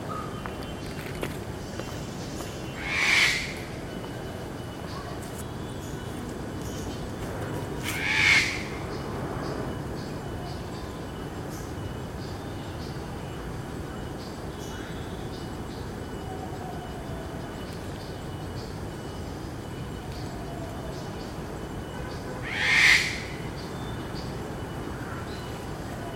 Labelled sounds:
Eclectus Parrot (Eclectus roratus)
- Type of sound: call
- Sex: male
- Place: Bogor Botanical Gardens, Bogor, West Java, Indonesia
- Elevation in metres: 280
- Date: 2015-06-27 17:30
- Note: Escape! Calling and flying around